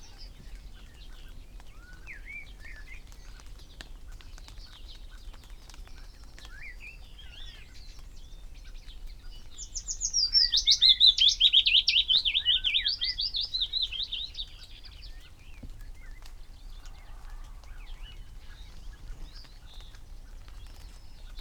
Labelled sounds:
Willow Warbler (Phylloscopus trochilus)
- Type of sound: song